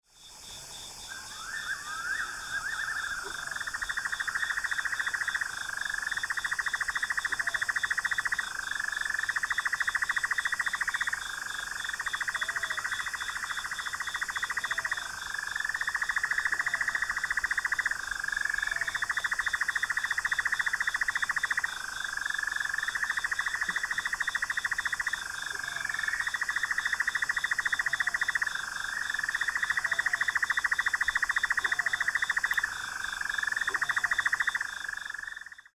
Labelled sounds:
Square-tailed Nightjar (Caprimulgus fossii)
- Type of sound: song
- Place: Liuwa Plains NP, Western Province, Zambia
- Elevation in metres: 1000
- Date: 2022-10-14 19:00